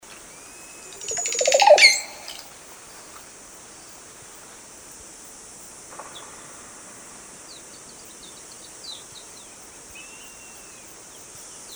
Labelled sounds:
Baudo Oropendola (Psarocolius cassini)
- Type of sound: song
- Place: Sendero El Valle - Utria (first part), Colombia
- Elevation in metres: 30
- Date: 2014-03-06